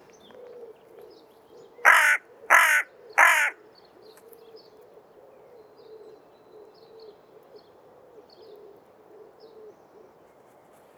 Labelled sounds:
Hooded Crow (Corvus cornix)
- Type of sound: call
- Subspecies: cornix
- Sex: male
- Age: adult
- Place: Berlin-Kreuzberg, Mariannenplatz, Germany
- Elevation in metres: 40
- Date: 2024-04-11 07:24
- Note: Hooded crow (Corvus cornix): A male Hooded crow calls to attract attention. Urban park environment with maple, poplar, basswood and plane trees, and also some bushes and lawns. OM System LS-P5; Gain: 4 dB; NR: -12 dB; HPF: No; LPF: No; SNR-Quality: A (56 dB ISO /ITU). Weather: 8° C, light wind w, mostly overcast sky